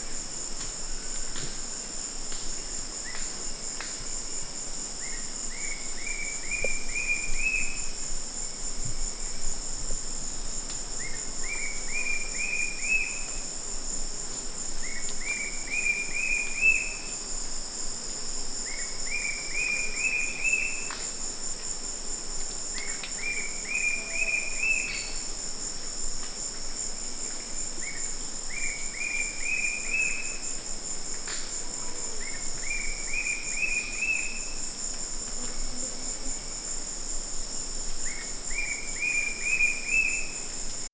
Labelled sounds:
Bright-rumped Attila (Attila spadiceus)
- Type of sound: song